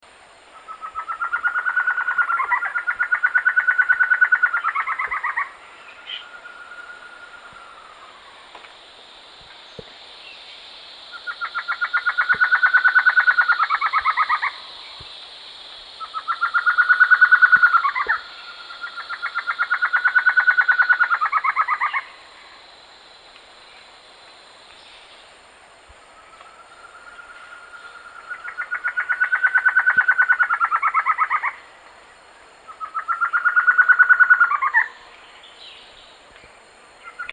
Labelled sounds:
Amazonian Antshrike (Thamnophilus amazonicus)
- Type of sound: song
- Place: Junglaven Lodge, Amazonas, Venezuela
- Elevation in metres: 120
- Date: 2009-03-09